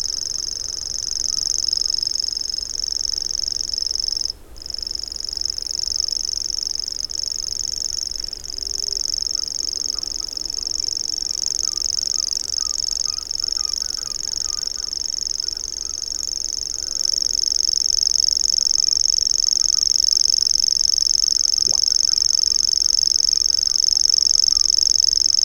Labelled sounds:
Common Grasshopper Warbler (Locustella naevia)
- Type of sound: song